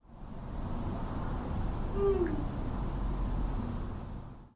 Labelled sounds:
Long-eared Owl (Asio otus)
- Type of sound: flight call, nocturnal flight call
- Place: Lunteren, Ede, Gelderland, Netherlands
- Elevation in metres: 10
- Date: 2020-03-17 01:30